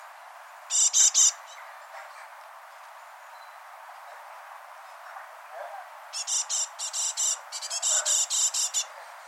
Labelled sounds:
Great Tit (Parus major)
- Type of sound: begging call
- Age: juvenile
- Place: Maarssen, Maarssen, Utrecht, Netherlands
- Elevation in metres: 0
- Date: 2018-06-09 14:00